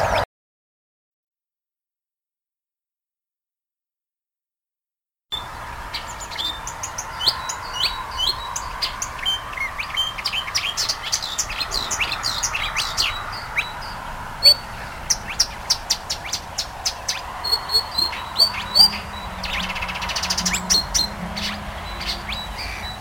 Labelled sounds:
Marsh Warbler (Acrocephalus palustris)
- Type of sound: song